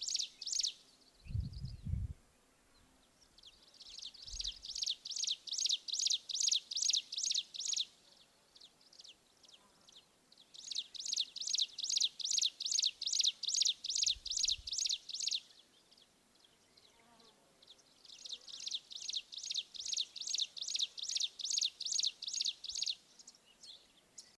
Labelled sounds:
Jungle Prinia (Prinia sylvatica)
- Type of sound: song